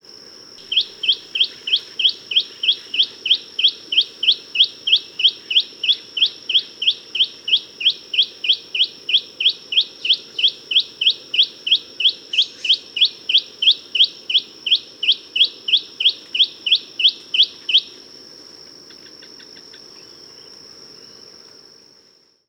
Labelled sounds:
Little Spiderhunter (Arachnothera longirostra)
- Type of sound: song
- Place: Cat Tien National Park, Cochinchina, Vietnam
- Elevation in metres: 70
- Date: 2013-01-01 07:31